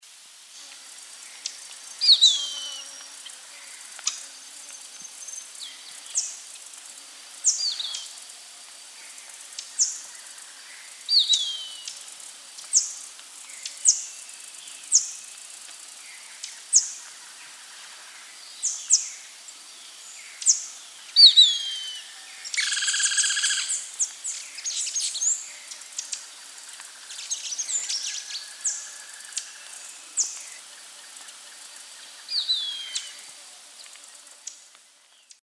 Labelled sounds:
Plumbeous Kite (Ictinia plumbea)
- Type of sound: song
- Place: Rio Doce State Park, Minas Gerais, Brazil
- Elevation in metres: 450
- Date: 1998-10-25 07:45
- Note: Two birds circling over humid forest